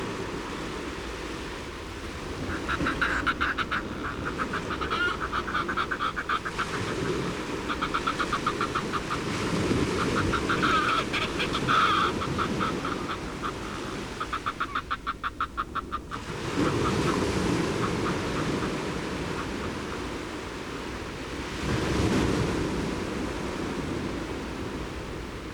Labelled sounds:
Northern Fulmar (Fulmarus glacialis)
- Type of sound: call
- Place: Scarborough District (near Whitby), North Yorkshire, England, United Kingdom
- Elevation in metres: 20